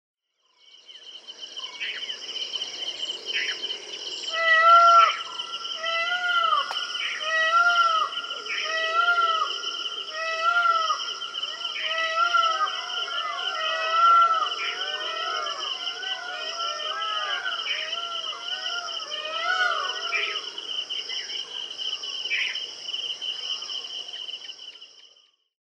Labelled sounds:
Indian Peafowl (Pavo cristatus)